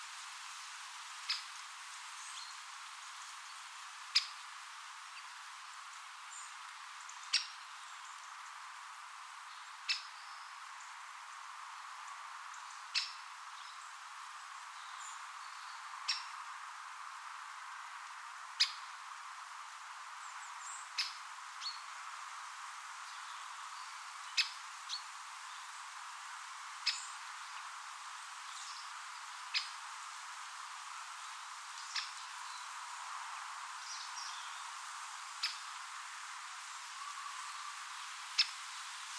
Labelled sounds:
Great Spotted Woodpecker (Dendrocopos major)
- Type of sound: call
- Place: Uden - Annabosje, Netherlands
- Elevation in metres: 10
- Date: 2014-10-20 14:37